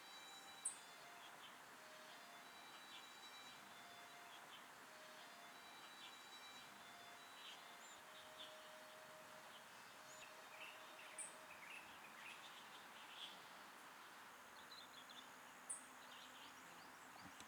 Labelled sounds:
Black-faced Bunting (Emberiza spodocephala)
- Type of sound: call